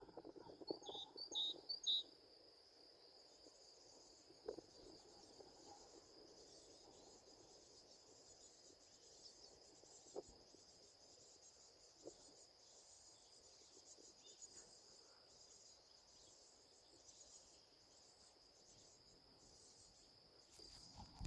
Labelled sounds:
Great Tit (Parus major)
- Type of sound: begging call, song, hatchling or nestling
- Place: Casali del Manco, Province of Cosenza, Calabria, Italy
- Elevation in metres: 1400
- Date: 2022-05-21 19:26